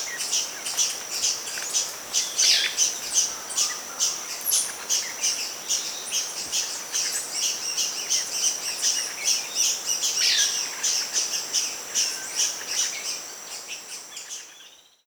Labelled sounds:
White-bearded Manakin (Manacus manacus)
- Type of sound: call